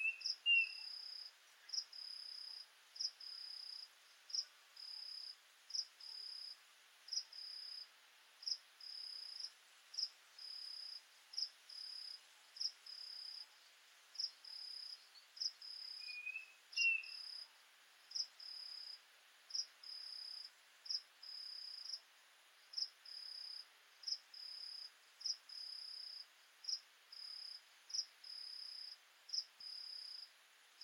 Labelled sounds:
Klaas's Cuckoo (Chrysococcyx klaas)
- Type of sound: song